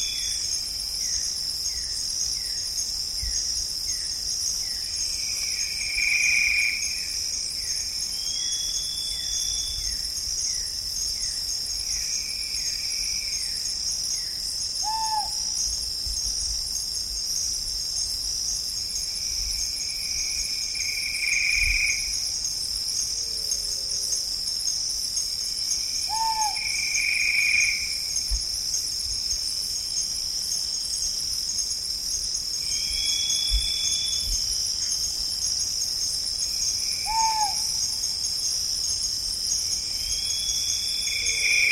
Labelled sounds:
Reddish Scops Owl (Otus rufescens)
- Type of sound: song